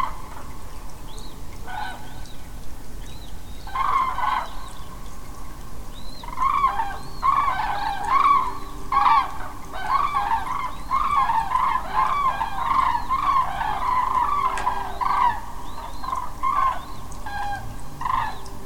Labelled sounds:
Common Crane (Grus grus)